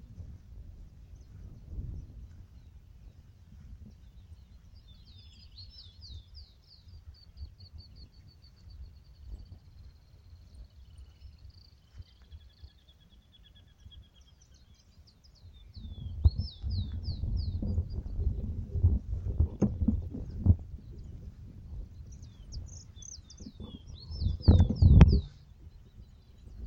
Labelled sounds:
Yellow Cardinal (Gubernatrix cristata)
- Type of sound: song